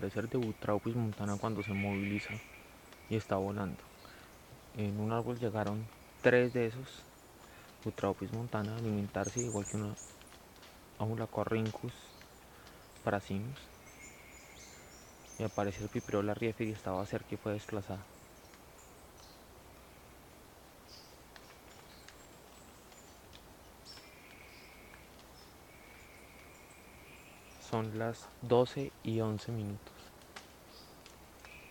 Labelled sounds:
Hooded Mountain Tanager (Buthraupis montana)